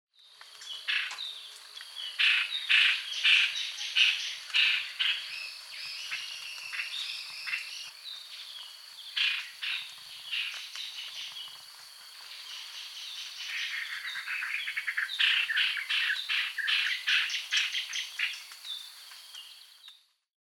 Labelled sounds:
Placid Greenbul (Phyllastrephus placidus)